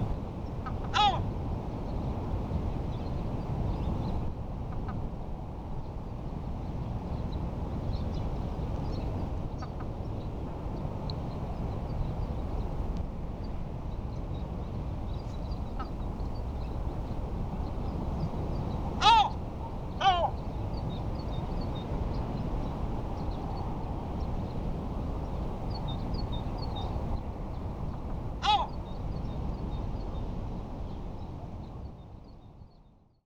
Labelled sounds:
Yellow-legged Gull (Larus michahellis)
- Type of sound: call